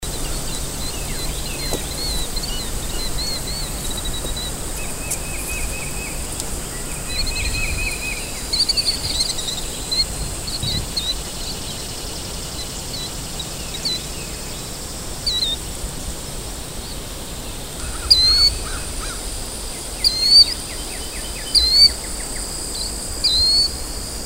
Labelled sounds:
Killdeer (Charadrius vociferus)
- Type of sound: call
- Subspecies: vociferus
- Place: Chota Wildlife Refuge, Tennessee, United States
- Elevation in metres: 100
- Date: 2010-07-28
- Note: Several here along with three Least Sandpiper